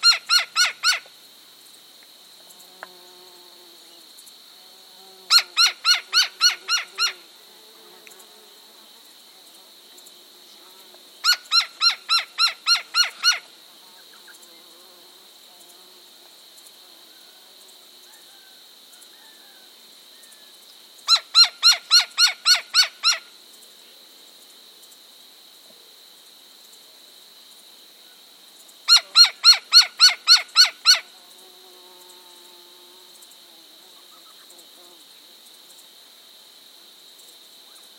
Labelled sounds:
Gila Woodpecker (Melanerpes uropygialis)
- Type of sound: call